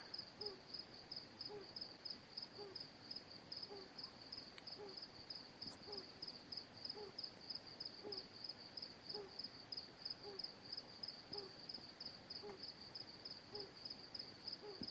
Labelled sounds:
Pallid Scops Owl (Otus brucei)
- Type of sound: song
- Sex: male
- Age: adult
- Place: Jordan Valley, Israel
- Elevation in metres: -150
- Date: 2020-05-21 02:30